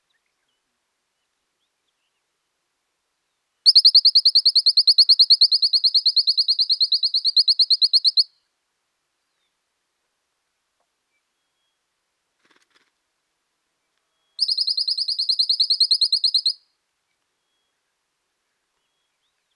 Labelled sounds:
Pleske's Ground Jay (Podoces pleskei)